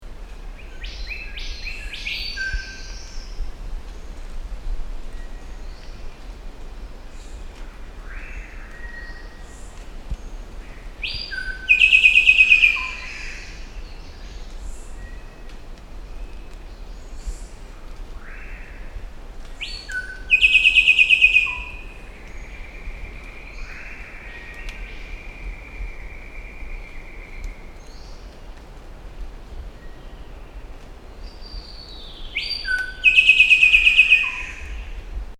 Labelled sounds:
Bower's Shrikethrush (Colluricincla boweri)
- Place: Mt Lewis, Atherton Tableland, Qld, Australia
- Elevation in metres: 1000
- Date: 2010-11-15